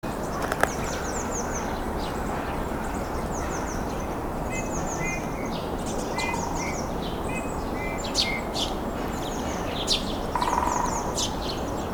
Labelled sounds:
Eurasian Bullfinch (Pyrrhula pyrrhula)
- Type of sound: call
- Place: Cheboksary, gorod Cheboksary, Chuvashia, Russian Federation
- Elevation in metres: 150
- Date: 2014-03-12 08:30